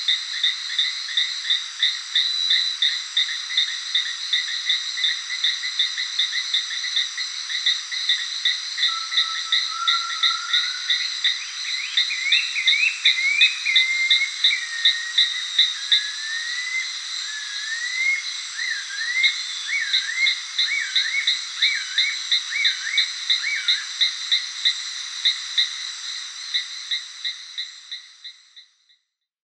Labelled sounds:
Spotted Puffbird (Bucco tamatia)
- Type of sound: song